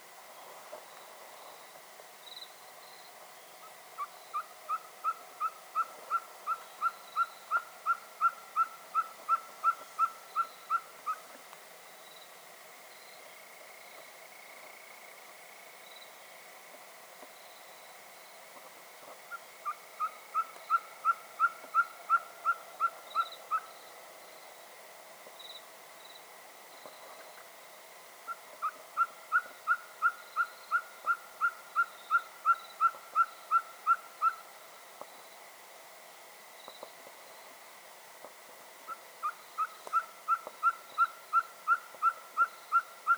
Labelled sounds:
Ferruginous Pygmy Owl (Glaucidium brasilianum)
- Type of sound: song